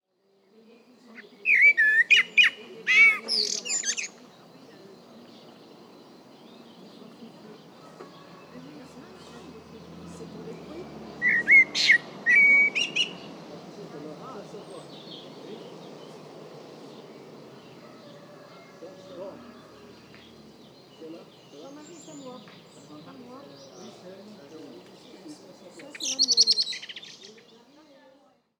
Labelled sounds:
Common Blackbird (Turdus merula)
- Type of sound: song
- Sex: male
- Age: adult
- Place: Arrondissement de Muret (near Salles-sur-Garonne), Haute-Garonne, Occitanie, France
- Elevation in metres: 220
- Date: 2024-04-13 17:00
- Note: In a happy bowling alley